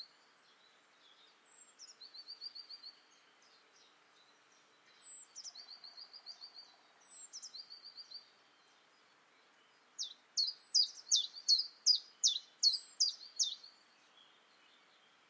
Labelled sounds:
Common Chiffchaff (Phylloscopus collybita)
- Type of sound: song